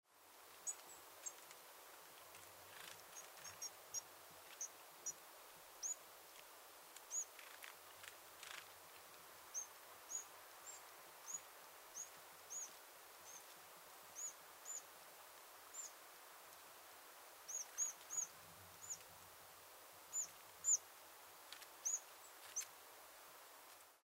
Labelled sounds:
Willow Tit (Poecile montanus)
- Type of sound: call, call (short distance contact)
- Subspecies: montanus
- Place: Poland Smolnik, Bieszczady Mountains, Poland
- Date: 2010-01-01 13:00